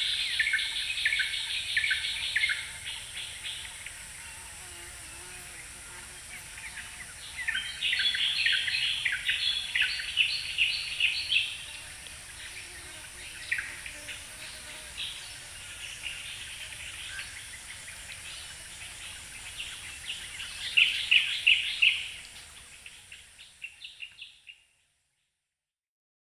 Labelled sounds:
Bronzed Drongo (Dicrurus aeneus)
- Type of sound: song